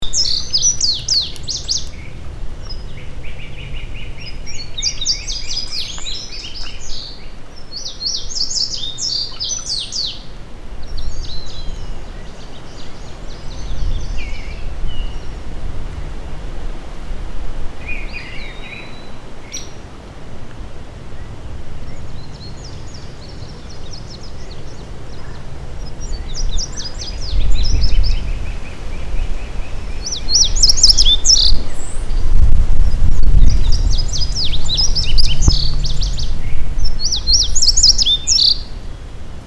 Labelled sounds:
Indigo Bunting (Passerina cyanea)
- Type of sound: song
- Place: Konza Prairie Nature Preserve, Riley County, Kansas, United States
- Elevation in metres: 320
- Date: 2017-05-12 09:06